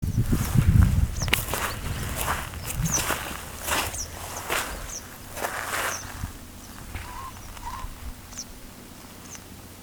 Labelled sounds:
Eastern Yellow Wagtail (Motacilla tschutschensis)
- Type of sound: call
- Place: Khorolskiy rayon, Primorskiy kray, Russian Federation
- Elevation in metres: 80
- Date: 2015-05-03 09:30